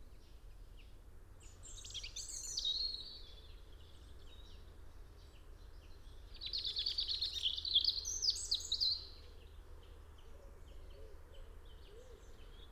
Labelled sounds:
European Robin (Erithacus rubecula)
- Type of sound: song